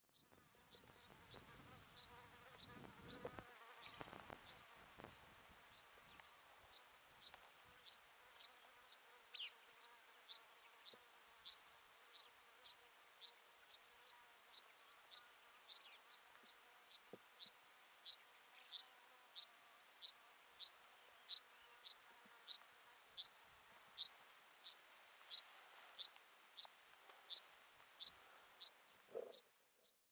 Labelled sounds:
Blyth's Pipit (Anthus godlewskii)
- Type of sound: song
- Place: Hustai National Park - near Ger camp, Mongolia
- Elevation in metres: 1400
- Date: 2019-07-09 07:00